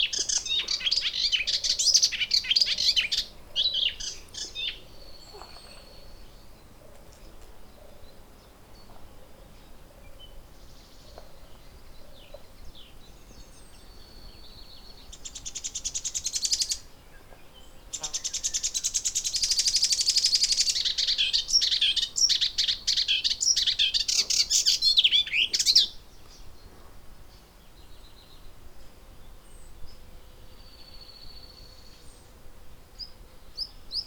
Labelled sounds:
Melodious Warbler (Hippolais polyglotta)
- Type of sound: song
- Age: adult
- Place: Arrondissement de Poitiers (near Boivre-la-Vallée), Vienne, Nouvelle-Aquitaine, France
- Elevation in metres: 150
- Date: 2023-06-09 12:00